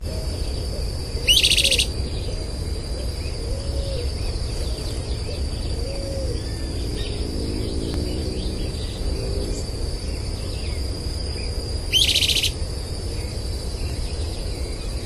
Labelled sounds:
Bran-colored Flycatcher (Myiophobus fasciatus)
- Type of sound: song
- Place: Boca del Arroyo San Antonio. Salto, Uruguay
- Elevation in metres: 14
- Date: 2010-12-20